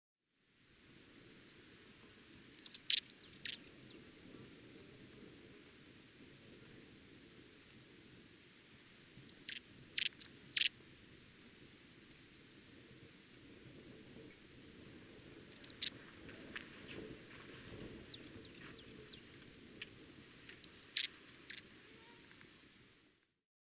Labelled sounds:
Ash-breasted Sierra Finch (Geospizopsis plebejus)
- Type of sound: song
- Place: Laguna Pozuelos, Jujuy, Argentina
- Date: 2013-10-18 12:00